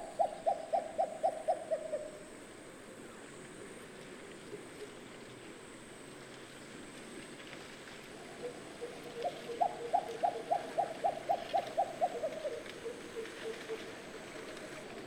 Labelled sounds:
Malagasy Coucal (Centropus toulou)
- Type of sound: song